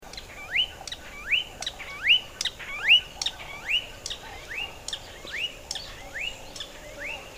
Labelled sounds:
Black-backed Puffback (Dryoscopus cubla)
- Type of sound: call
- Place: South Luangwa National Park Home, Zambia
- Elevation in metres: 510
- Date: 2006-09-06 09:15